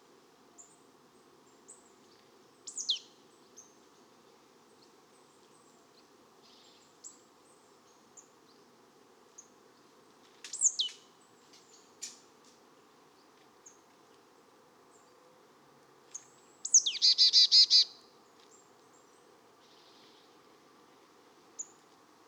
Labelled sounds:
Marsh Tit (Poecile palustris)